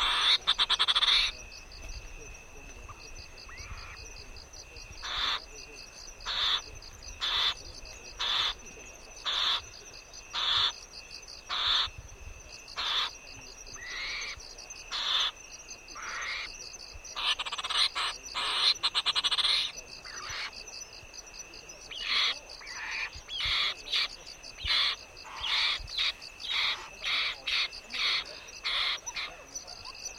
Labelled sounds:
Swinhoe's Storm Petrel (Hydrobates monorhis)